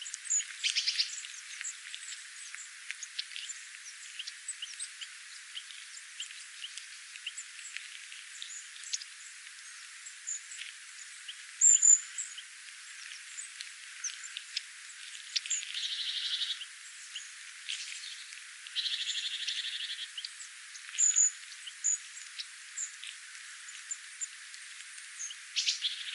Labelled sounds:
Long-tailed Tit (Aegithalos caudatus)
- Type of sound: call